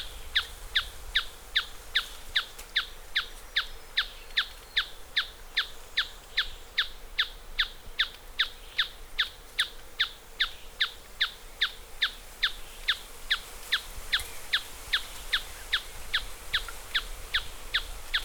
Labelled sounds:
Planalto Tapaculo (Scytalopus pachecoi)
- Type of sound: song